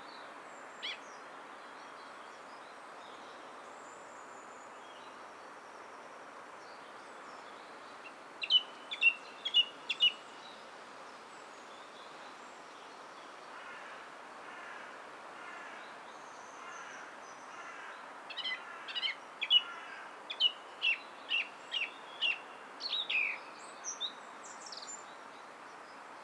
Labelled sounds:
Song Thrush (Turdus philomelos)
- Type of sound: song